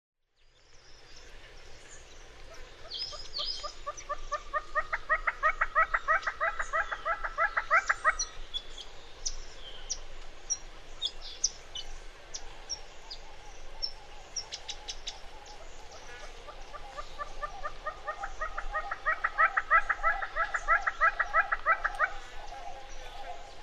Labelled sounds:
Northern Red-billed Hornbill (Tockus erythrorhynchus)